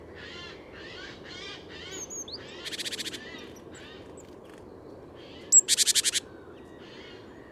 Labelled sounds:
Great Tit (Parus major)
- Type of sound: alarm call
- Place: Hensies, Hainaut, Wallonie, Belgium
- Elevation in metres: 20
- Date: 2021-03-07 09:45